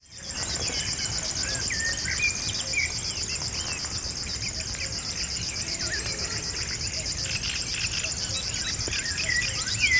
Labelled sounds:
River Warbler (Locustella fluviatilis)
- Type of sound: song
- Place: Berlin, Berlin, Germany
- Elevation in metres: 70
- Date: 2014-05-10 00:00